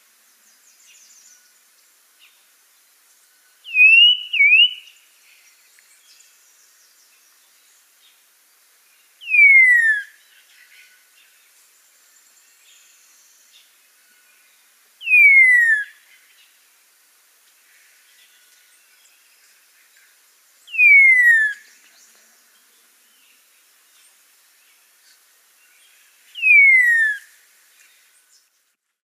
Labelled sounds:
Black-winged Saltator (Saltator atripennis)
- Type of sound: song